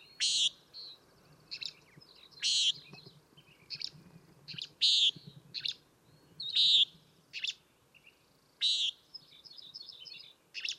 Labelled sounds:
Common Nighthawk (Chordeiles minor)